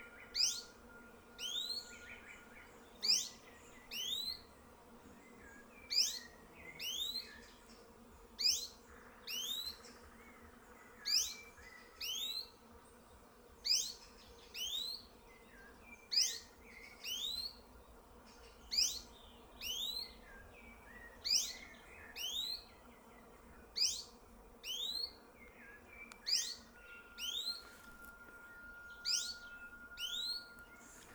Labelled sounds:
Ochre-cheeked Spinetail (Synallaxis scutata)
- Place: Guaramiranga, Ceará, Brazil
- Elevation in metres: 850
- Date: 2021-01-09 14:30